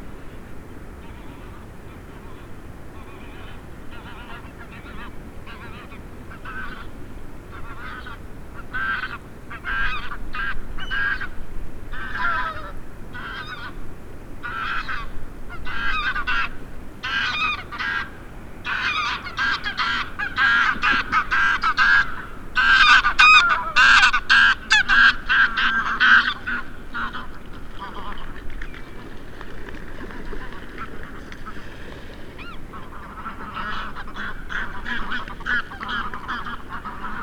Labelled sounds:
Greylag Goose (Anser anser)